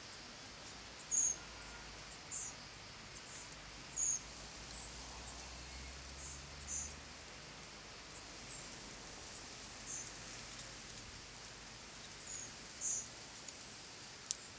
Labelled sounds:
Mediterranean Flycatcher (Muscicapa tyrrhenica)
- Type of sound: call